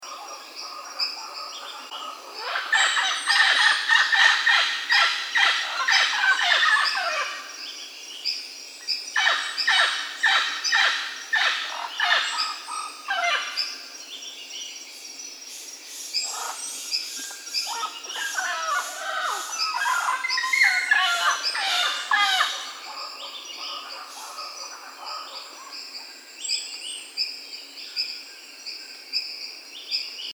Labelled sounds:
Southern Mealy Amazon (Amazona farinosa)
- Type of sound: flight call, song
- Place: Ilhas Lago Balbina, Brazil
- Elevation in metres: 40
- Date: 2013-10-21 05:30